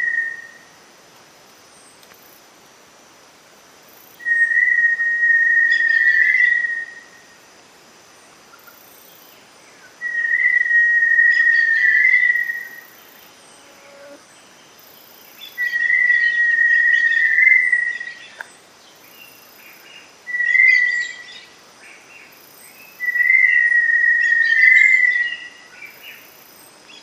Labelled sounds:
Little Tinamou (Crypturellus soui)
- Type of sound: song